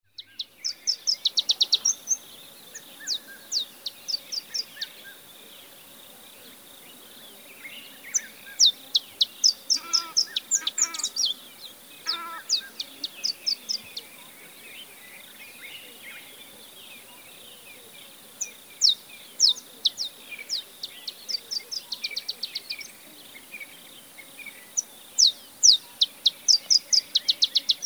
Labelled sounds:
Marico Sunbird (Cinnyris mariquensis)
- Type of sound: song
- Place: Vaalkop Dam, Bird Sanctuary section, North West, South Africa
- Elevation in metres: 1000
- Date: 2015-12-26 06:00